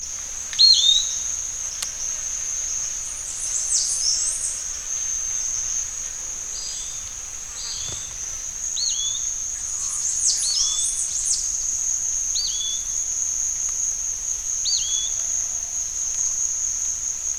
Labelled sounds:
Brown Jacamar (Brachygalba lugubris)
- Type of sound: call
- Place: Carajás, Salobo area, Pará, Brazil
- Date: 2005-01-14 14:00
- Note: ID certainty 100%. (Archiv. tape 354 side A track 32 seq. A)